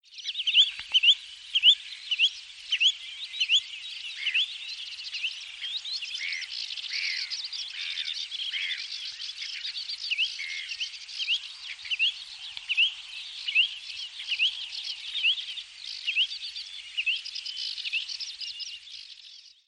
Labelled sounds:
Spotted Redshank (Tringa erythropus)
- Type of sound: flight call
- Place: Ruotila, Kouvola, Kymenlaakso, Finland
- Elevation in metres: 30
- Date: 2020-05-13 07:15